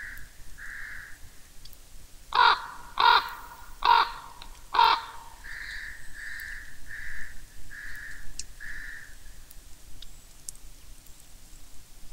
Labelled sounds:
Northern Raven (Corvus corax)
- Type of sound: call